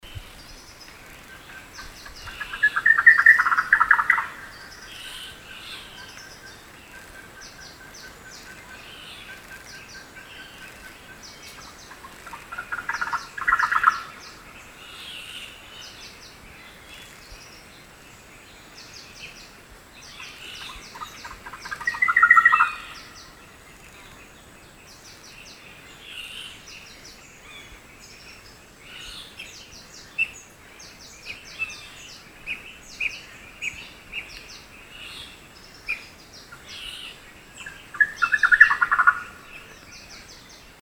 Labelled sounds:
Western Nicator (Nicator chloris)
- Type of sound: song
- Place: Abrafo Forest, Ghana
- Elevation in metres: 170
- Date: 2014-03-18 10:00